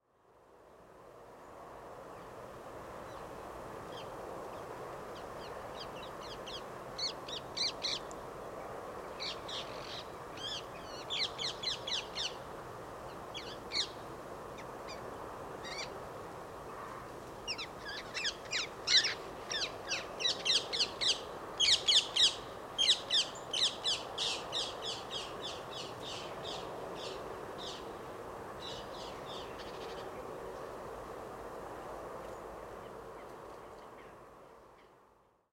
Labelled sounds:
Rose-ringed Parakeet (Psittacula krameri)
- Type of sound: flight call
- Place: Bodegraven, Bodegraven-Reeuwijk, Zuid-Holland, Netherlands
- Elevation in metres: 0
- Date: 2022-08-14 7:06